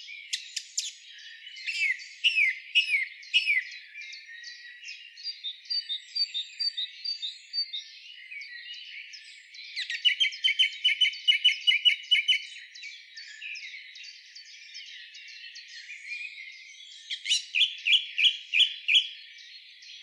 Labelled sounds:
Song Thrush (Turdus philomelos)
- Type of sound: song